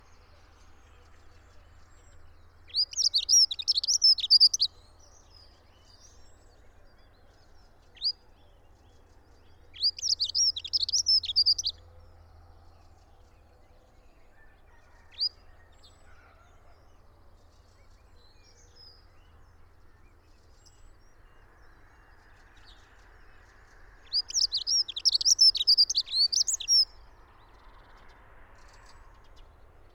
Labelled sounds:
Dunnock (Prunella modularis)
- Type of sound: song
- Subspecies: modularis
- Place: Ryedale District, (near Helperthorpe), North Yorkshire, England, United Kingdom
- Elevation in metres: 80
- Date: 2019-02-27 06:21